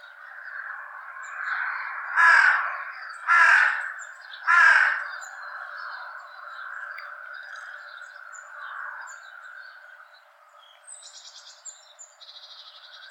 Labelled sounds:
Carrion Crow (Corvus corone)
- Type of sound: call